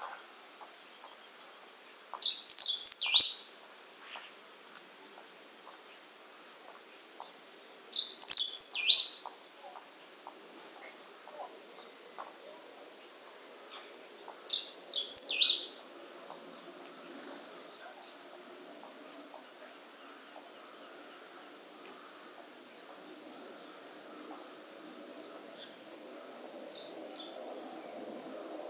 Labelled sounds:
Dunnock (Prunella modularis)